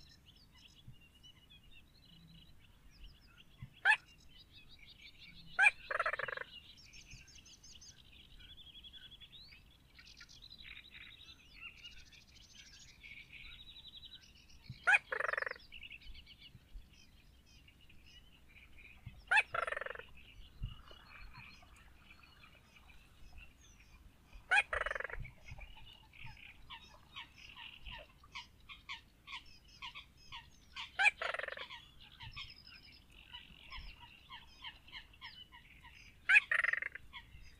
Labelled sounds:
Little Crake (Zapornia parva)
- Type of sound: call